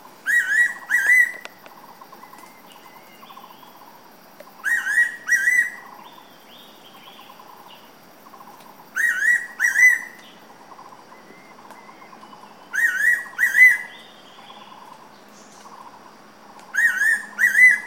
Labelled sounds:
Fairy Pitta (Pitta nympha)
- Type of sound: song
- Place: Yanping Township, Taitung County, Taiwan
- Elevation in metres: 200
- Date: 2013-05-08 07:00